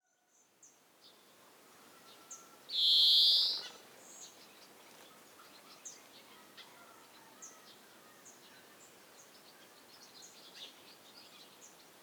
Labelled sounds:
European Greenfinch (Chloris chloris)
- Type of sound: song
- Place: Gmina Narewka (near Siemianówka), Powiat hajnowski, Podlaskie, Poland
- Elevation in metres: 150
- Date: 2021-07-22 04:55